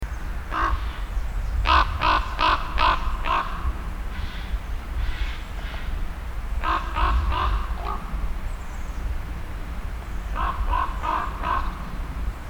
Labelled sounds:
Northern Raven (Corvus corax)
- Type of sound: flight call
- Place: Val-Suzon, Côte-d'Or, Bourgogne-Franche-Comté, France
- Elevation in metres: 380
- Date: 2020-01-09 10:30